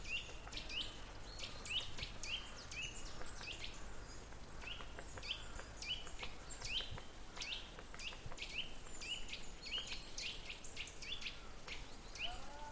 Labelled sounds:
Eurasian Nuthatch (Sitta europaea)
- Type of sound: call
- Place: Cérilly, Allier, Auvergne-Rhône-Alpes, France
- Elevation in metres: 320
- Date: 2015-01-01 09:00